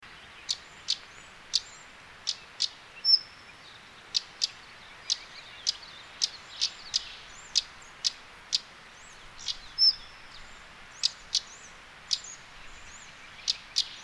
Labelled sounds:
African Stonechat (Saxicola torquatus)
- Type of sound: alarm call, call
- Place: Around Trout Farm, Zomba Plateau, Zomba, Southern Region, Malawi
- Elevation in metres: 1500
- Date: 2023-10-02